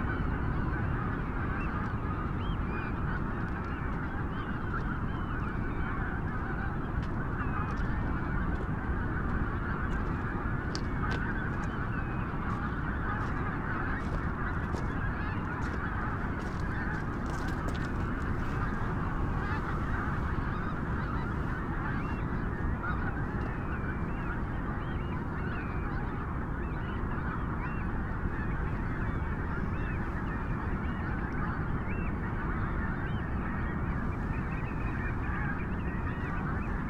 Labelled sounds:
Pink-footed Goose (Anser brachyrhynchus)